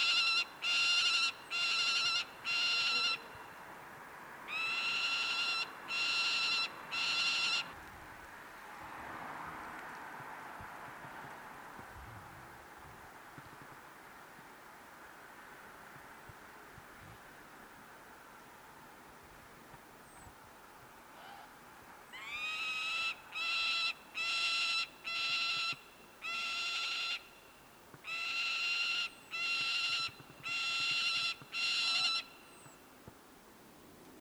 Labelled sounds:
Peregrine Falcon (Falco peregrinus)
- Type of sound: call